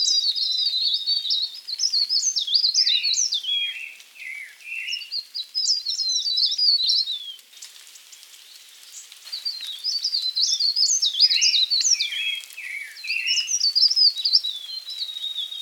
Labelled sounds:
Mountain Leaf Warbler (Phylloscopus trivirgatus)
- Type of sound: song